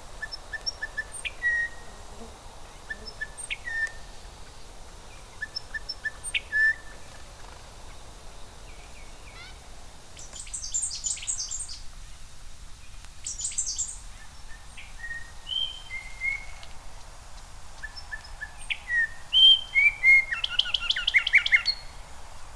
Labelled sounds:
Banded Wren (Thryophilus pleurostictus)
- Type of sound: song